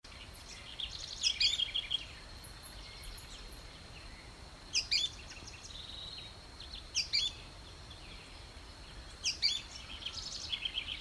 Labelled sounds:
Sooty-fronted Spinetail (Synallaxis frontalis)
- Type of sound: song
- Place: Parque Nacional Chaco, Chaco, Argentina
- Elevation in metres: 80
- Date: 2016-11-02 08:30
- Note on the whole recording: Calling from some dense shrubs about 10ft away. I think there is a second bird in there that enters about halfway into the recording but not completely sure. Amplified with Audacity